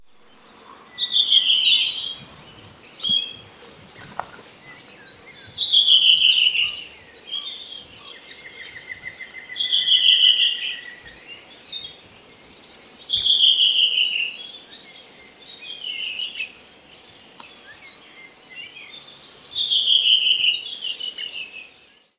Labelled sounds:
Redwing (Turdus iliacus)
- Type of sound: song
- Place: Arrondissement de Saint-Brieuc (near Guerlédan), Côtes-d'Armor, Brittany, France
- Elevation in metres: 160
- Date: 2022-03-13 10:30